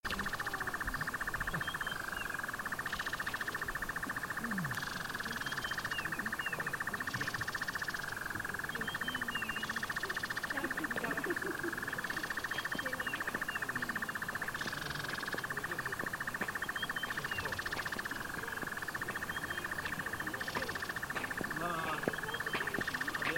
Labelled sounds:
Square-tailed Nightjar (Caprimulgus fossii)
- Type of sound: call
- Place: Kruger Park, Ehlanzeni, Mpumalanga, South Africa
- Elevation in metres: 200
- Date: 2015-12-18 20:00
- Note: Bird responding to call up on the edge of a campsite in the evening in summer. The 'gear change' in this call is evident from this recording, separating it from the Rufous-cheeked which has a continuous call with no change in pitch